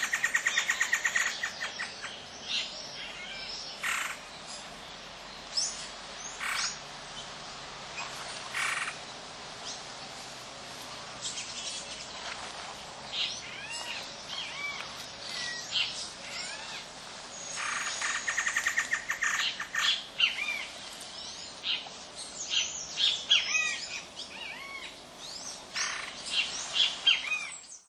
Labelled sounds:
Great Antshrike (Taraba major)